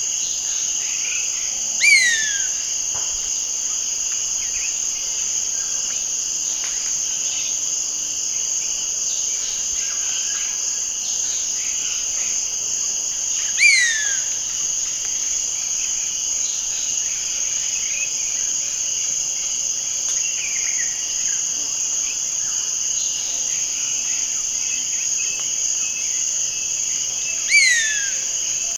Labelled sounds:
Lizard Buzzard (Kaupifalco monogrammicus)